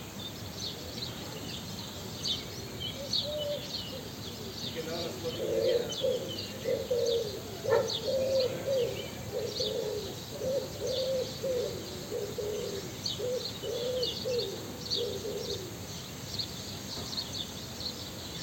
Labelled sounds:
Common Wood Pigeon (Columba palumbus)
- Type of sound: song